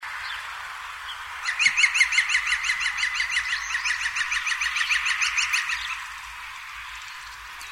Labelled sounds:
European Green Woodpecker (Picus viridis)
- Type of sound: call
- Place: Chaam, Alphen-Chaam, North Brabant, Netherlands
- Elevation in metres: 10
- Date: 2023-04-09 12:00